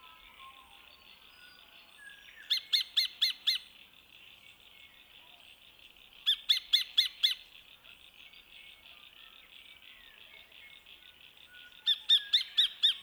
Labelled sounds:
Sacred Kingfisher (Todiramphus sanctus)
- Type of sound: song